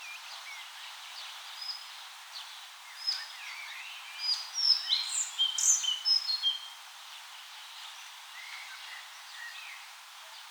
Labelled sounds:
Collared Flycatcher (Ficedula albicollis)
- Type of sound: song
- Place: Vierhouten, Nunspeet, Gelderland, Netherlands
- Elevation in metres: 40
- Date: 2018-05-13 11:05